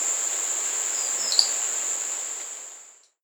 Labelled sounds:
Amazonian Black Tyrant (Knipolegus poecilocercus)
- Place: Reserva Natural Palmarí, Rio Javarí, AM, Brazil
- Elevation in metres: 80
- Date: 2020-09-26 09:30